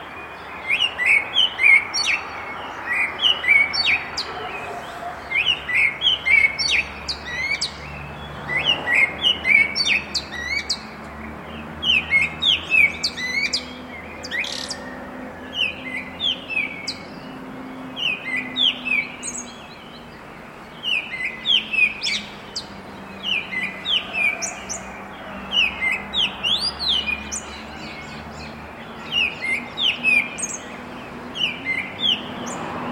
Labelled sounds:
Great Thrush (Turdus fuscater)
- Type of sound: song